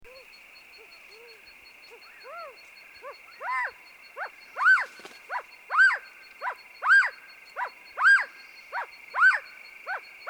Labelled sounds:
Elegant Quail (Callipepla douglasii)
- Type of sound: song
- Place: Reserva Monte Mojino, Sonora, Mexico
- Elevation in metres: 320
- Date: 2013-12-18 18:00
- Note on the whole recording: Calling from dense thorny vegetion close to the river